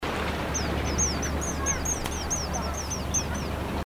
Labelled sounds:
Cook's Swift (Apus cooki)
- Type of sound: call
- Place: Titop Island, Cat Hai District, Hai Phong, Vietnam
- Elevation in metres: 10
- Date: 2013-04-28 06:30
- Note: Recorded from our boat in Ha Long Bay. There were quite a few of these swifts flying about and I managed to get photo's from one of the islands where a temple on top allowed you to climb up. I IDed them as Fork-tailed Swifts from the Birds of Asia which doesn't have the latest splits so wasn't sure of where the ranges are. It does seem that fits into the range for Cook's, was near limestone caves where they nest and has the right characteristics of the species. Only House swift are similar and in the same region but they have a more squared tail and wider rump band and white throat. Any comments welcome